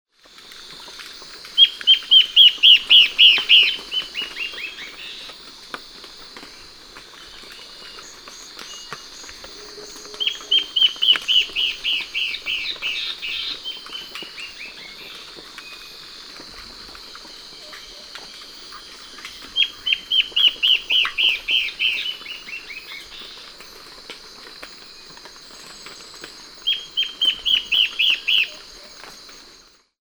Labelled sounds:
Peruvian Warbling Antbird (Hypocnemis peruviana)
- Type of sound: song
- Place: Ecuador Yasuní Research Station, Parque Nacional Yasuní, Orellana, Ecuador
- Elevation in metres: 280
- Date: 2011-01-07 7:20